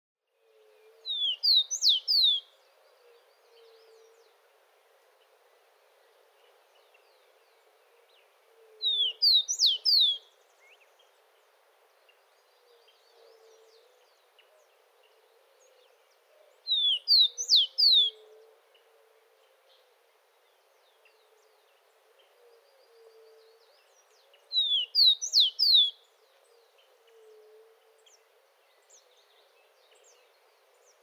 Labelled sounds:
Rufous-collared Sparrow (Zonotrichia capensis)
- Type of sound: song
- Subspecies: subtorquata
- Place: Florida Department, Uruguay
- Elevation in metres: 80
- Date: 2016-10-24 09:00
- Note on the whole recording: Behaviour: singing lengthily from somewhat exposed position within shrub. Habitat: Espinilho parkland along gallery forest. Editing: 0-400 Hz was completely deamplified using the FFT filter and a 1.0 second fade in/out was added